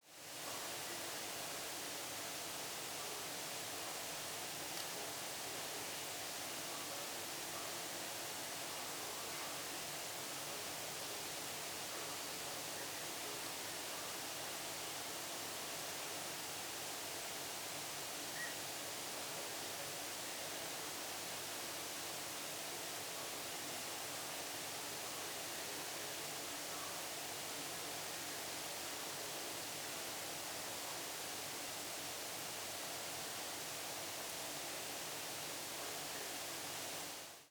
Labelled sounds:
Little Bittern (Ixobrychus minutus)
- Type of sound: nocturnal flight call
- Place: Cordes-sur-Ciel, Tarn, Occitanie, France
- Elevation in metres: 280
- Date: 2021-09-04 04:35
- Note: At least 3 calls, the only usable one is at 00:18. Frequency: around 1.9 kHz. High-pass filtered (1000 Hz, 6 dB). sd702 + clippy em272 + 30cm parabola